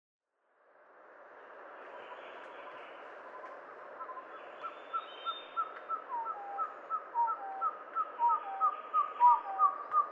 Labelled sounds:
Red-breasted Partridge (Arborophila hyperythra)
- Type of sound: song
- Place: Mount Kinabalu lower slopes, Bukit Ular trail, Sabah, Borneo, Malaysia
- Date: 2017-02-05 08:30